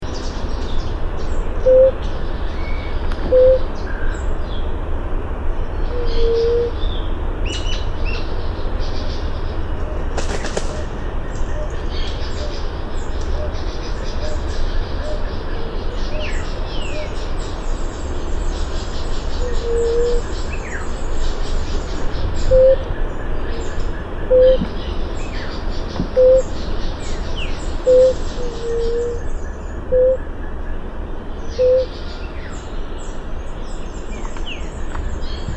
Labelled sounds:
Blue Ground Dove (Claravis pretiosa)
- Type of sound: song
- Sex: male
- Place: Quebrada la Honda, zona 1, Ibagué, Tolima, Colombia
- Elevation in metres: 850
- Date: 2017-07-20 08:53